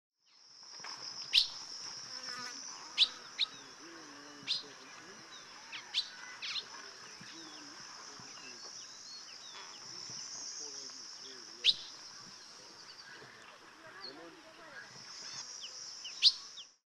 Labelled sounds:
Angolan Swallow (Hirundo angolensis)